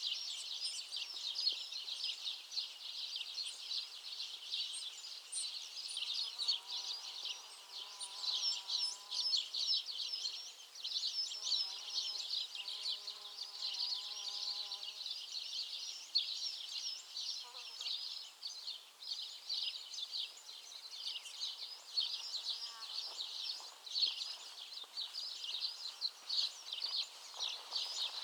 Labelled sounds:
Spanish Sparrow (Passer hispaniolensis)